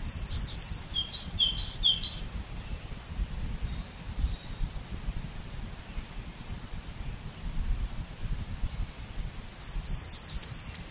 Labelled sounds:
Short-toed Treecreeper (Certhia brachydactyla)
- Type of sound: song